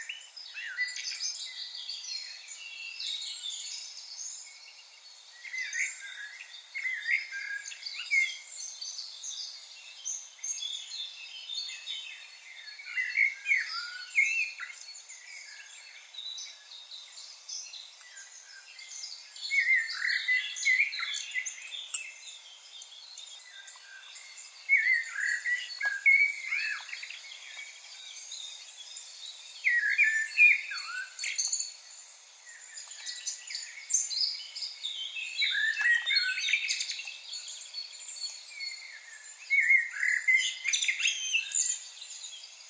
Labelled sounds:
Common Blackbird (Turdus merula)
- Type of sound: song